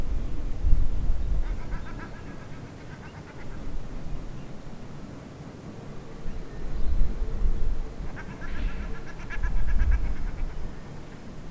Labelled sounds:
Common Shelduck (Tadorna tadorna)
- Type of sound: flight call
- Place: Amersfoort, Amersfoort, Utrecht, Netherlands
- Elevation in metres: 10
- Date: 2020-03-15 04:30